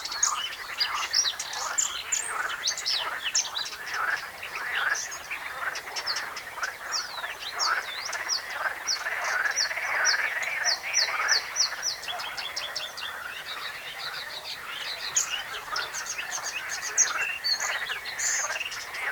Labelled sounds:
Bluethroat (Luscinia svecica)
- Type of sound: song